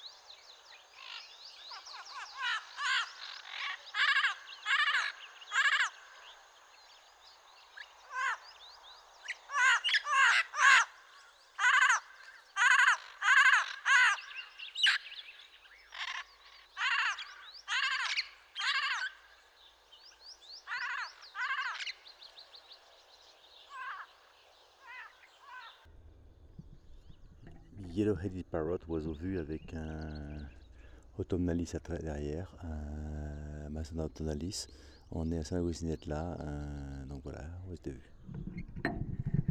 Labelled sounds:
Yellow-headed Amazon (Amazona oratrix)